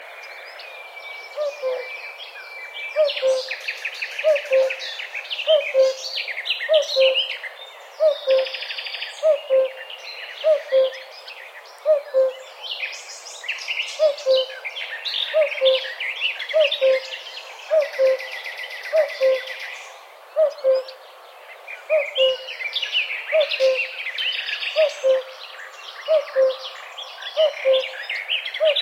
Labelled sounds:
Common Cuckoo (Cuculus canorus)
- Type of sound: song
- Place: Chablais de Cudrefin, VD, Switzerland
- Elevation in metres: 420
- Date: 2016-05-06 07:30